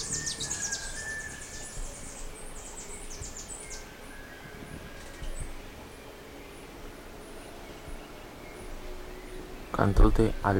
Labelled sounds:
Tyrian Metaltail (Metallura tyrianthina)